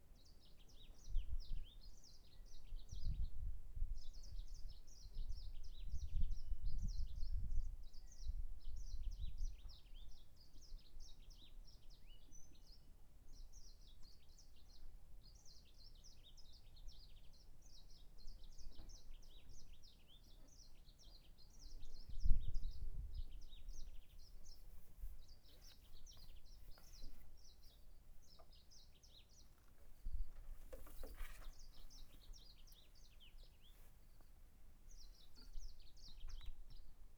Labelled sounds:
Reichenow's Seedeater (Crithagra reichenowi)
- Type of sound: song